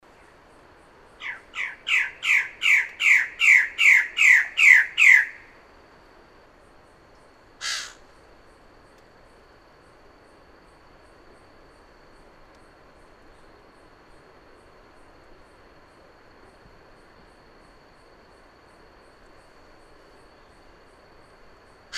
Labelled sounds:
Magnificent Bird-of-paradise (Diphyllodes magnificus)
- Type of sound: call, song
- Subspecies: magnificus
- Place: Syoubri, Arfak Mountains, Papua, Indonesia
- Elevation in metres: 1600
- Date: 2009-07-12 07:00